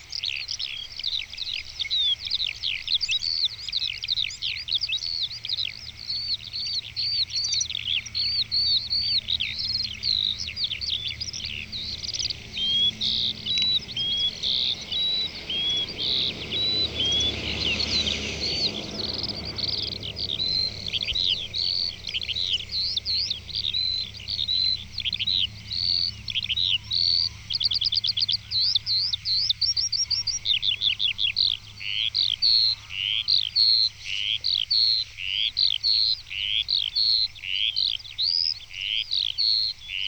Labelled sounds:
Eurasian Skylark (Alauda arvensis)
- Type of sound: song